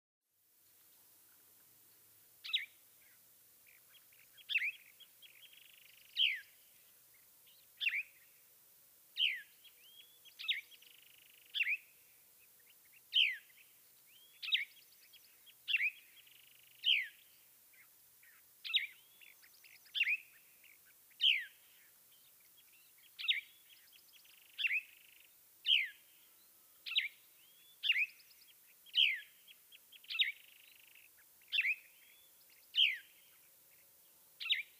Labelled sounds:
Grey Vireo (Vireo vicinior)
- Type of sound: song
- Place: Sheephead Mt Rd by I-8 rest area, N of Buckman Springs Rd, Cleveland National Forest, San Diego Co, California, United States
- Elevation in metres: 1400
- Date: 2015-04-10 07:51
- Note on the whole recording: moved position several times during recording, sang a couple times in flight the time I observed it move same bird as recording XC282184